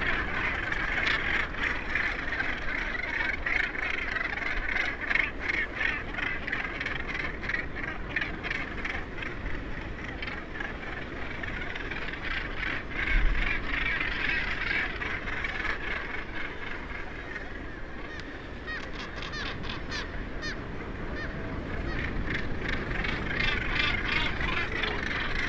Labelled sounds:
Northern Gannet (Morus bassanus)